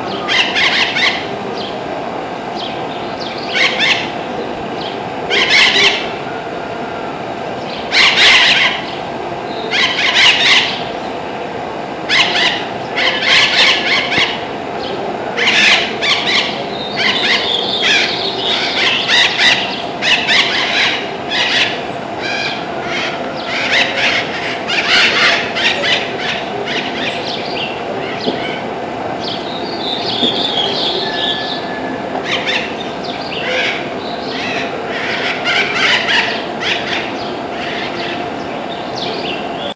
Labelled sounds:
Red-shouldered Macaw (Diopsittaca nobilis)
- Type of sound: song